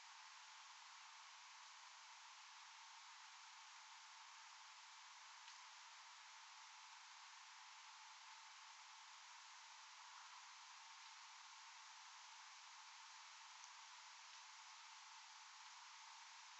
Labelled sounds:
European Nightjar (Caprimulgus europaeus)
- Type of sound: song